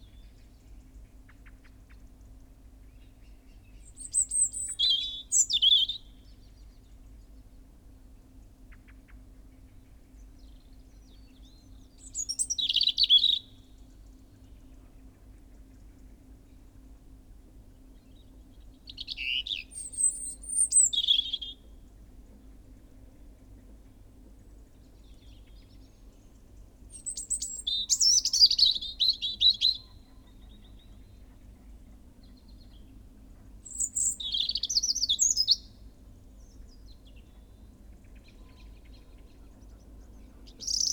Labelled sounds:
European Robin (Erithacus rubecula)
- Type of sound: song